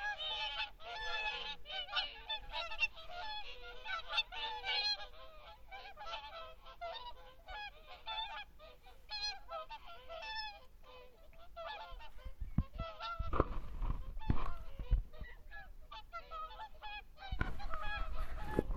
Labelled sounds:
Whooper Swan (Cygnus cygnus)